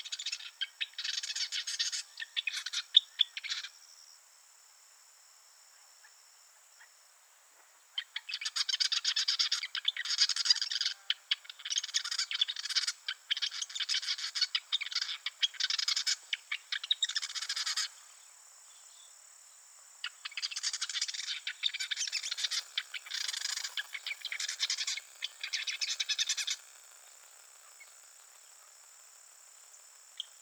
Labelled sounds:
Marsh Wren (Cistothorus palustris)
- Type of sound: subsong